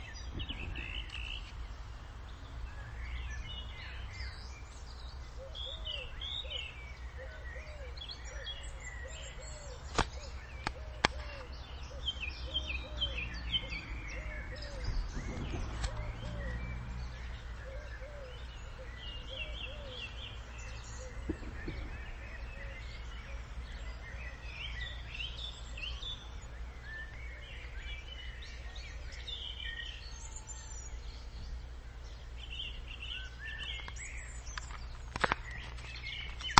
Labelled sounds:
Song Thrush (Turdus philomelos)
- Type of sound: song
- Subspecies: philomelos
- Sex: male
- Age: adult
- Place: Gmina Kęty (near Kęty), Powiat oświęcimski, Małopolskie, Poland
- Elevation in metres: 280
- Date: 2021-05-19 18:40
- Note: territorial male